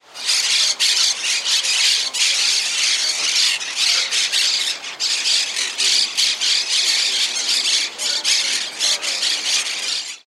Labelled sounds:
Monk Parakeet (Myiopsitta monachus)
- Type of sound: call
- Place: Long Island (near New York), Kings County, New York, United States
- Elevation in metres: 30
- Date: 2019-11-26 16:00